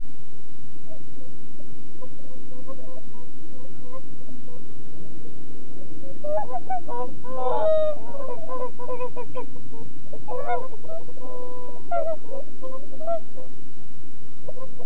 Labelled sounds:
Whooper Swan (Cygnus cygnus)
- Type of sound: call
- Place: Tacumshane, Wexford, County Wexford, Ireland
- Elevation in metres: 0
- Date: 2022-01-20 23:22